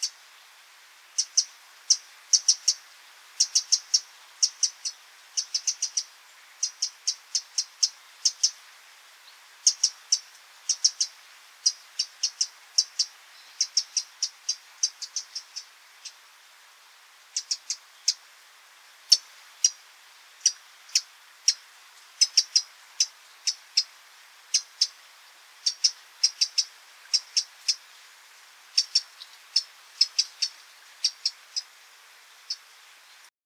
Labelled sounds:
Eurasian Wren (Troglodytes troglodytes)
- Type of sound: alarm call